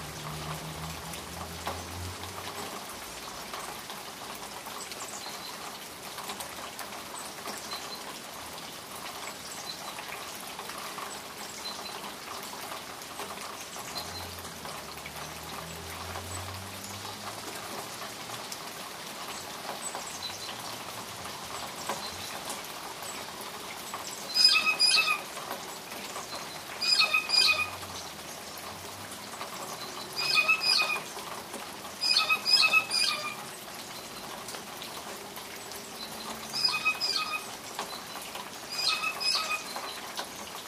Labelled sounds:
Blue Jay (Cyanocitta cristata)
- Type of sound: call